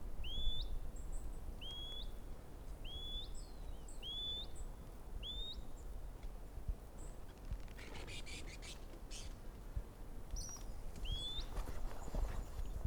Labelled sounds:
Streak-throated Bush Tyrant (Myiotheretes striaticollis)
- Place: Villamaría, Caldas, Colombia
- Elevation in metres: 2600
- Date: 2021-01-30 8:11